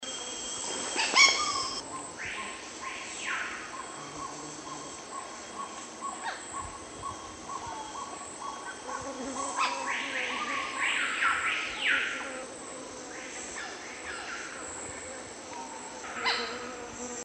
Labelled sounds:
Black-necked Red Cotinga (Phoenicircus nigricollis)
- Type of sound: call
- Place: Serra da Providência, Reserva Biológica do Jarú, Ji-Paraná, Rondônia, Brazil
- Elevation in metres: 430
- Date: 2006-09-12 10:00
- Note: DCB 548-11